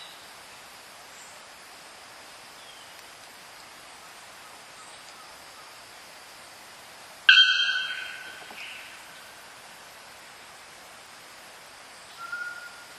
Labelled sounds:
Bare-throated Bellbird (Procnias nudicollis)
- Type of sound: song